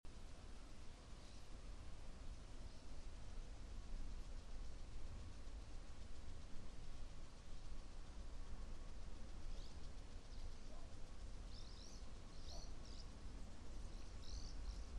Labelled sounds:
Pale-footed Swallow (Orochelidon flavipes)
- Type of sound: call
- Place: Bosque Siberia, Santa Cruz, Bolivia
- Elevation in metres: 2600
- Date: 2016-09-09 13:00
- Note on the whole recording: Group of c. 20 individuals feeding overhead